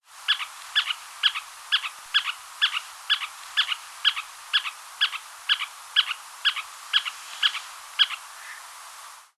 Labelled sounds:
Puna Tapaculo (Scytalopus simonsi)
- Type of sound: song
- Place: Abra Malaga area, Cuzco, Peru
- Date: 2009-08-02 08:00
- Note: ID certainty 100%. (Archiv. tape 547 side A track 159 seq. B)